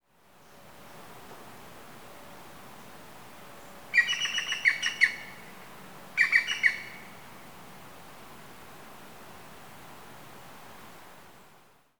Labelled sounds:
European Green Woodpecker (Picus viridis)
- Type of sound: call
- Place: Gemeinde Schlins (near Schlins), Feldkirch, Vorarlberg, Austria
- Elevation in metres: 550
- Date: 2021-12-16 16:15
- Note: at dusk ZOOM H4n Pro (+ Windshield) hidden on the ground, in our garden, edge of forest recording not modified